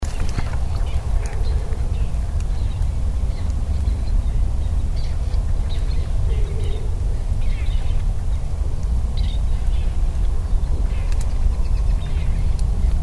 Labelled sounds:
Grey Partridge (Perdix perdix)
- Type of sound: call
- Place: above Burpham, Sussex, United Kingdom
- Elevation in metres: 94
- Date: 2012-01-07 15:00